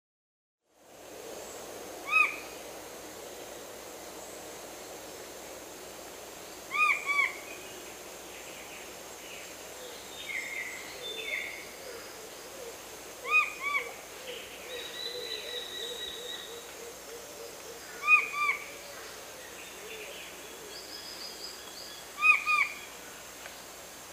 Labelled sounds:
King Bird-of-paradise (Cicinnurus regius)
- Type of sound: song
- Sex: male
- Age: adult
- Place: Brown River, Kairuku-Hiri, Central Province, Papua New Guinea
- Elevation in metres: 20
- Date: 1993-09-26 07:40